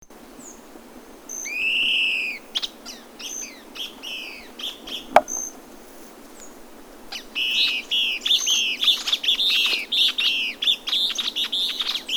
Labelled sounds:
Yellow-bellied Elaenia (Elaenia flavogaster)
- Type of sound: call, song
- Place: Cedro - Santa Cruz Cabrália, Bahia, Brazil
- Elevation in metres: 170
- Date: 2014-06-02 06:30
- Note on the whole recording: FCF01014 - Fonoteca Casa da Floresta